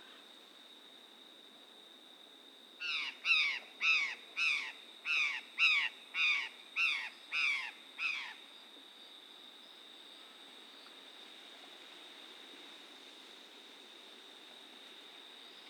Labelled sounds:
Curl-crested Jay (Cyanocorax cristatellus)